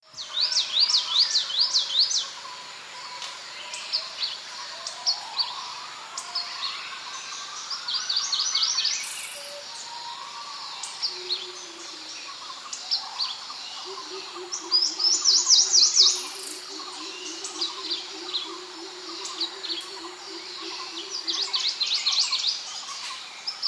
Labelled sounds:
Claudia's Leaf Warbler (Phylloscopus claudiae)
- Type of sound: song
- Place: Tambon Hin Tung, Amphoe Mueang Nakhon Nayok, Chang Wat Nakhon Nayok, Thailand
- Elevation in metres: 750
- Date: 2019-03-21 08:00